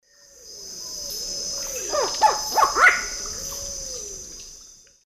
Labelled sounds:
Sungrebe (Heliornis fulica)
- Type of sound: call
- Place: Pastaza: Kapawi area, left bank Río Pastaza, Ecuador
- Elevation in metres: 250